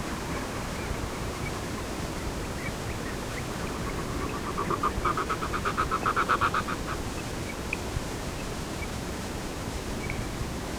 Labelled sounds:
Noble Snipe (Gallinago nobilis)
- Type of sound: call, song
- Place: Tungurahua: 1 km SE Lag. del Tambo, Cordillera de los Llanganates, Ecuador
- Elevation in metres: 3700
- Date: 1992-05-04 21:00